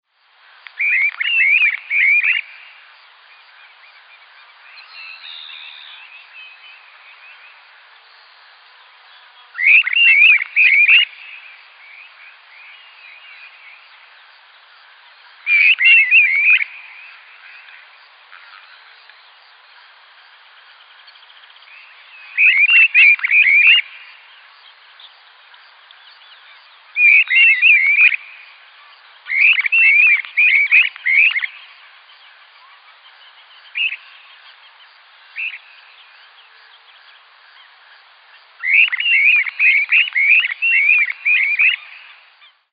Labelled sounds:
Streamer-tailed Tyrant (Gubernetes yetapa)
- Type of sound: song
- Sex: female, male
- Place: San Miguel Potrero Departamento de Itapúa, Paraguay
- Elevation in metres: 280
- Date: 2001-11-22 06:30
- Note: Duets of a perched pair during territorial displays to distant neighbors. Pair perched in a 4 m tall burnt shrub in marshy vegetation